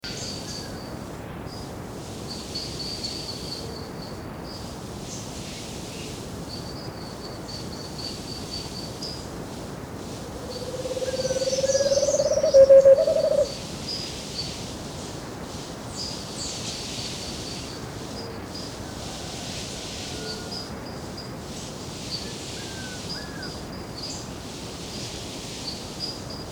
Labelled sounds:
Scaled Antpitta (Grallaria guatimalensis)
- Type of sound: song
- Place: near Sozoranga, Loja, Ecuador
- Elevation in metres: 1800
- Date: 1991-02-05
- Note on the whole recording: Previously published on AVoCet as AV10234. Certainty: 100%. ID determined by: not specifically indicated; recordist normally sees birds recorded and indicates if any question; matches XC cuts. GPS: estimate from Google Earth. Habitat: remnant patch of secondary forest